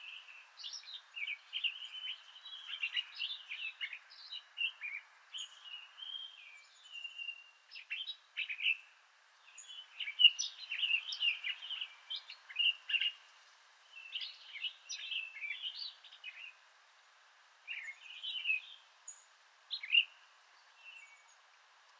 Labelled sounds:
Townsend's Solitaire (Myadestes townsendi)